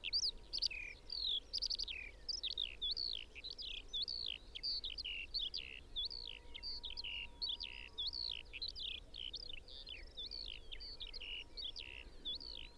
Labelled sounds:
Eurasian Skylark (Alauda arvensis)
- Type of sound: song